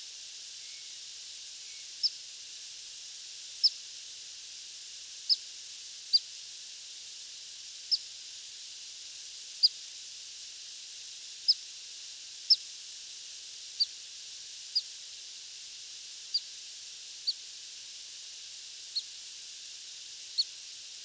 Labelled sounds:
Black Phoebe (Sayornis nigricans)
- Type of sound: call